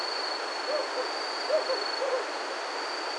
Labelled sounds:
African Wood Owl (Strix woodfordii)
- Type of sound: call
- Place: Mafuta_camp_site_forest_edge_near_Mafuta_village_South_Ukingu_(aka_Nguru)_Tanzania, Tanzania
- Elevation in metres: 603
- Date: 2021-08-15 3:23